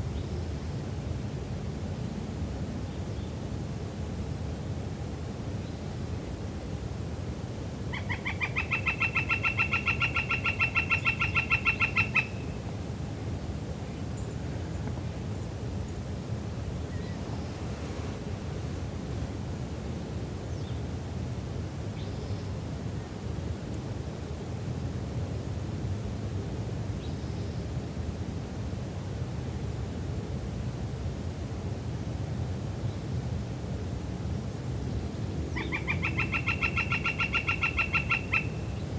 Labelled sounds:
Northern Flicker (Colaptes auratus)
- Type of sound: call